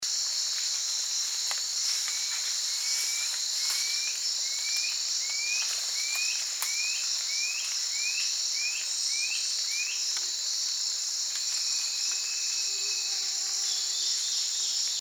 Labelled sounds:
Grey Antwren (Myrmotherula menetriesii)
- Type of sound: song
- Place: Reserva Amazonica Lodge, Madre de Dios, Peru
- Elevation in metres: 200
- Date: 2013-12-04 08:00
- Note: Natural song by an unseen bird about 7m up at in low terra firme forest near Rio Madre de Dios